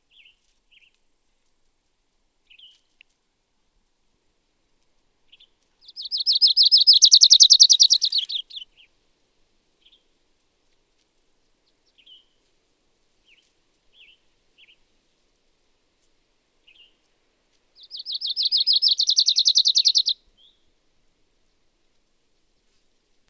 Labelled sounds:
Grace's Warbler (Setophaga graciae)
- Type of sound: song